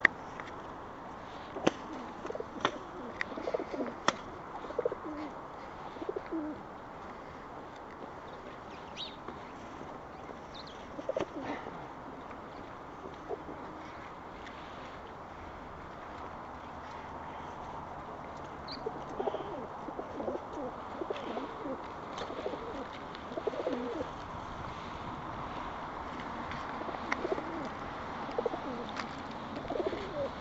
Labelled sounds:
Rock Dove (Columba livia)
- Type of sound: song
- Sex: male
- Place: Cheboksary, gorod Cheboksary, Chuvashia, Russian Federation
- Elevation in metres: 100
- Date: 2013-03-10 12:30